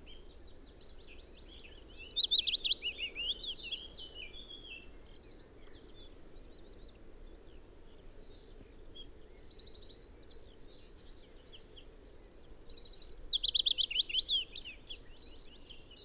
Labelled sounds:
Willow Warbler (Phylloscopus trochilus)
- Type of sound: song